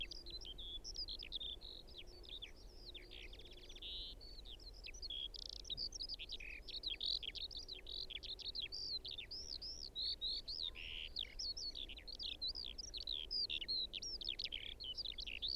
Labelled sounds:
Eurasian Skylark (Alauda arvensis)
- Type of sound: song
- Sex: male
- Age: adult
- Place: Ryedale District, (near West Lutton), North Yorkshire, England, United Kingdom
- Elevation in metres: 100
- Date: 2021-04-29 08:02